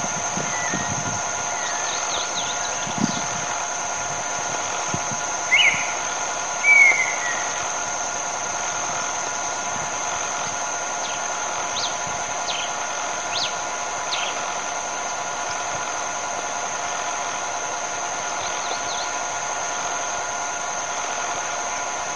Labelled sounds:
Red-winged Tinamou (Rhynchotus rufescens)
- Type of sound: song